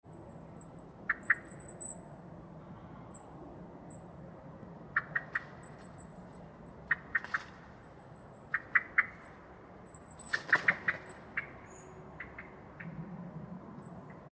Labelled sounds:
Goldcrest (Regulus regulus)
- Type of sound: call
- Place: Gmina Pszczyna (near Łąka), pszczyński, śląskie, Poland
- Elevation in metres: 280
- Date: 2016-10-07 10:00